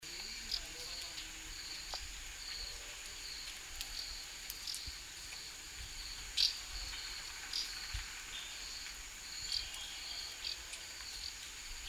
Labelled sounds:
Dusky Crag Martin (Ptyonoprogne concolor)
- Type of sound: flight call
- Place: Nr BITS Pilani, Goa Campus, Sancoale, South Goa., India
- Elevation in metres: 70
- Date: 2016-09-25 09:00